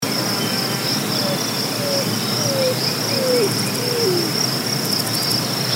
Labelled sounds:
Greater Roadrunner (Geococcyx californianus)
- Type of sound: song
- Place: Carrizo Canyon, Baca County, Colorado, United States
- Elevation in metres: 1500
- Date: 2019-06-02 09:55